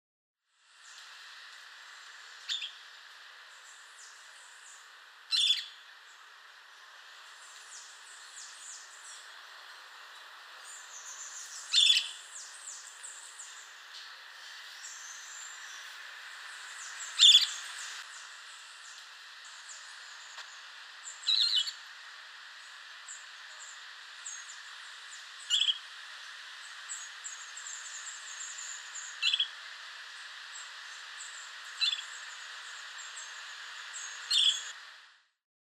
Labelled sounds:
Boat-billed Flycatcher (Megarynchus pitangua)
- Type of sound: call, song
- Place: Área Urbana de la ciudad de Ibagué, barrio Cadiz, Ibagué, Tolima, Colombia
- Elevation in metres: 1200
- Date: 2016-06-16 06:40